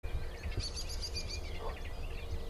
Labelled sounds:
Common Blackbird (Turdus merula)
- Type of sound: flight call
- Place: vereda de los plateros, los palacios, sevilla, andalucía, Spain
- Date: 2014-05-06